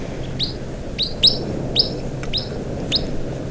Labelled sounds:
Wilson's Plover (Charadrius wilsonia)
- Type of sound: call, flight call
- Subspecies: beldingi
- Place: Cerca de Maviri, Ahome, Sinaloa, Mexico
- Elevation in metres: 0
- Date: 2020-06-18 08:00